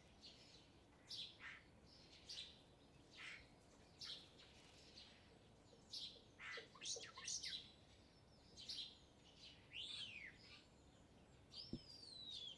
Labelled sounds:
Common Starling (Sturnus vulgaris)